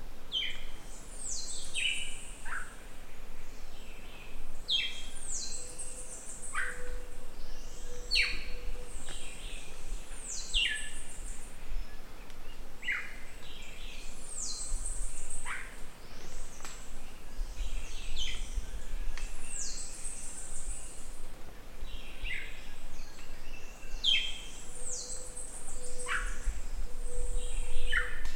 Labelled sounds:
Pearly-eyed Thrasher (Margarops fuscatus)
- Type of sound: song